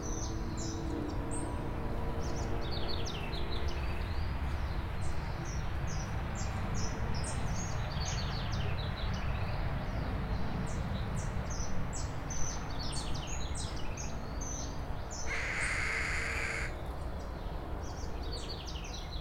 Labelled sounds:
Harris's Hawk (Parabuteo unicinctus)
- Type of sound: alarm call